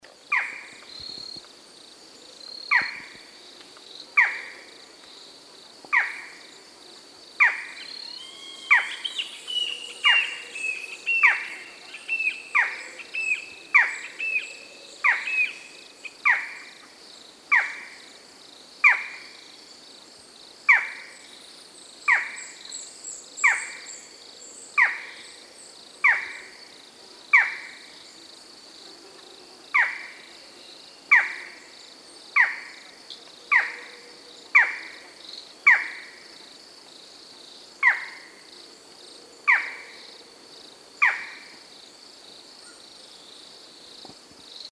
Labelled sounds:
Barred Forest Falcon (Micrastur ruficollis)
- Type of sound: song
- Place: Ubatuba, SP. Folha Seca, Brazil
- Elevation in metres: 10
- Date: 1997-05-29 06:10